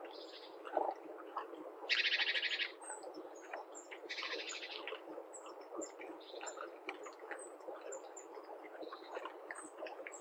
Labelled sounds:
Great Tit (Parus major)
- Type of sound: call